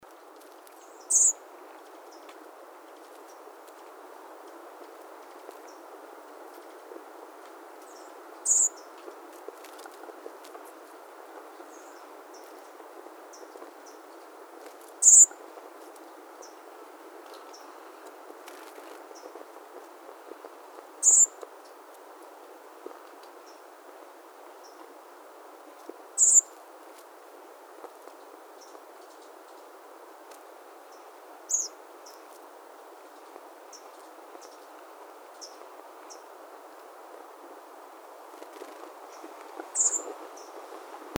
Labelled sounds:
Golden-browed Warbler (Basileuterus belli)
- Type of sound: call
- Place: La Cumbre, Cerro San Felipe, Oaxaca, Mexico
- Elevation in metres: 3000
- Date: 2009-01-26 15:45
- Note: Calls from one of a pair, starting on the ground, then hopped up to about 5m up. At edge of powerline cut with oak and pine